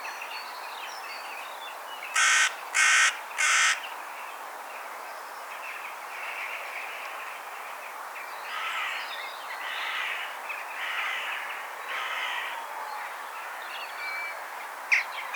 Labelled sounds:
Carrion Crow (Corvus corone)
- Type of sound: call